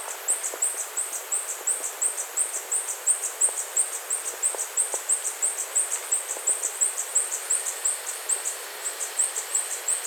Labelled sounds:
Violet-headed Hummingbird (Klais guimeti)
- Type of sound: song
- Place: Wild Sumaco, Napo, Ecuador
- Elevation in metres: 1700
- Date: 2023-10-08 09:00